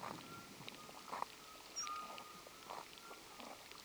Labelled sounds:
Spotted Flycatcher (Muscicapa striata)
- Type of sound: nocturnal flight call
- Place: Rogliano, Haute-Corse, Corse, France
- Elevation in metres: 0
- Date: 2023-05-06 23:00